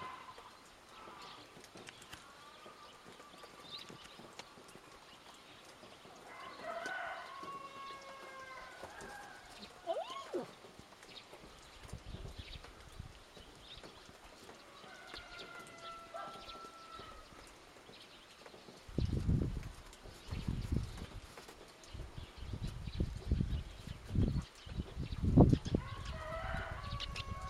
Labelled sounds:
House Sparrow (Passer domesticus)